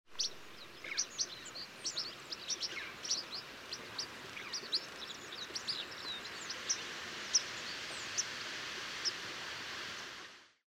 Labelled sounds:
Pale Rosefinch (Carpodacus stoliczkae)
- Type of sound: call
- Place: Dry mountains around Xining, Qinghai, China
- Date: 2019-07-05 07:30
- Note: Calls of a couple in flight